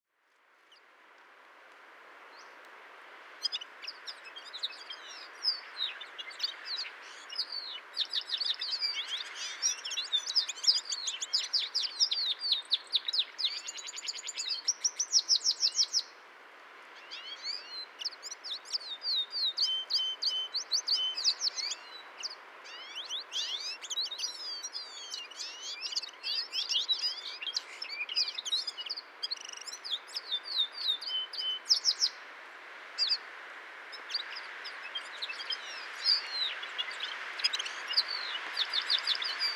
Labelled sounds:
Atlantic Canary (Serinus canaria)
- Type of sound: song
- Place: Los Lajas, Tenerife, Canarias, Spain
- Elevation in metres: 2000
- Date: 2016-12-25 10:21
- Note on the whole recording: Song from a small flock. Very windy